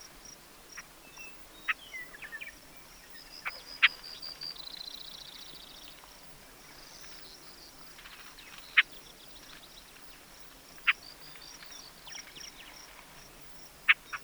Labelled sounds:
Sage Thrasher (Oreoscoptes montanus)